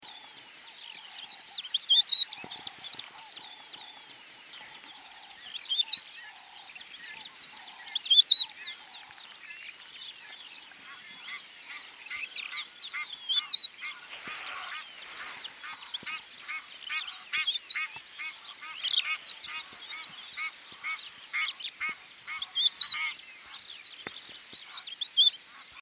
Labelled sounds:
Large-billed Lark (Galerida magnirostris)
- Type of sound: song
- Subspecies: harei
- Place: Aloe Canyons area, Swellendam Local Municipality, Overberg District Municipality, Western Cape, South Africa
- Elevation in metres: 90
- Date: 2019-11-18 05:56